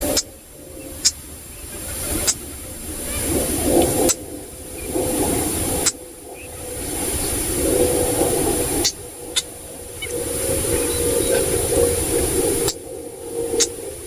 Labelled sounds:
Wren-like Rushbird (Phleocryptes melanops)
- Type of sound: call
- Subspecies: melanops
- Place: Wetland Batuco, Batuco, Región Metropolitana, Chile
- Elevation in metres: 500
- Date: 2007-04-26 10:25